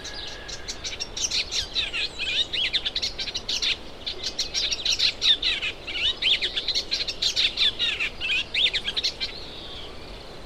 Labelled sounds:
Eastern Olivaceous Warbler (Iduna pallida)
- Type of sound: song